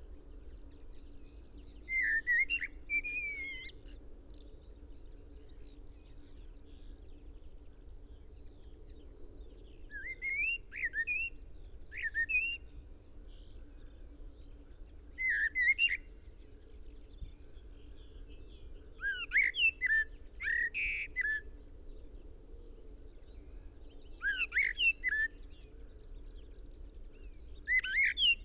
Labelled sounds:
Common Blackbird (Turdus merula)
- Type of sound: song